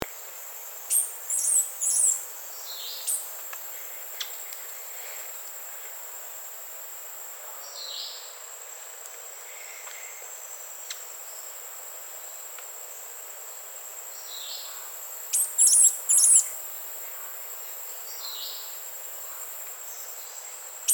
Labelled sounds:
Grey-headed Tanager (Eucometis penicillata)
- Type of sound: song
- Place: Pipeline Road, Colon, Panama
- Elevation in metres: 50
- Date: 2009-03-24 08:30